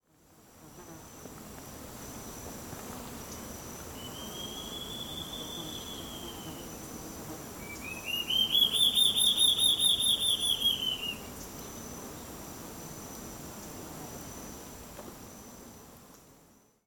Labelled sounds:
Large-tailed Antshrike (Mackenziaena leachii)
- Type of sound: song
- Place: PN Iguazú, Argentina., Argentina
- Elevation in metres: 260
- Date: 2021-08-23 10:00